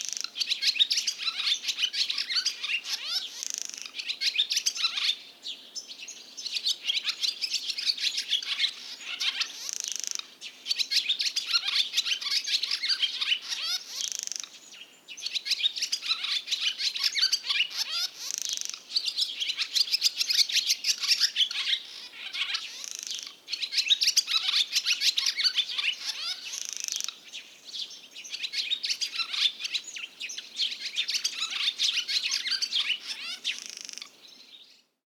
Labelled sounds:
Barn Swallow (Hirundo rustica)
- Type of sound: song